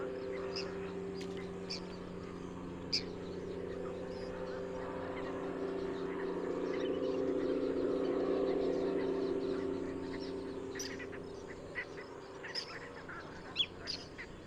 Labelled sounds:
Whiskered Tern (Chlidonias hybrida)
- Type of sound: begging call, flight call
- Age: juvenile
- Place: Al Aridhah, Al Aridah, Jazan Province, Saudi Arabia
- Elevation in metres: 160
- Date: 2024-02-27 17:30